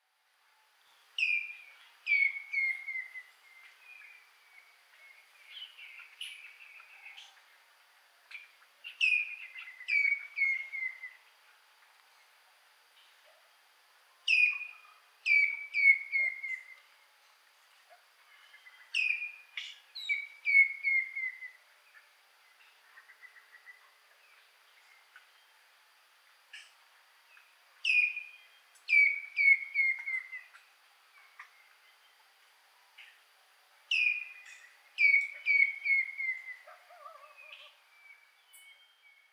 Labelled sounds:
Blue-breasted Kingfisher (Halcyon malimbica)
- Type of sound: song
- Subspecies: torquata
- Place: Dassilam Serere, Fatick, Senegal
- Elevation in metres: 10
- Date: 2019-12-26 07:00
- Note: Two birds responding to each other, at dawn in mangrove. Clicking noises are oysters popping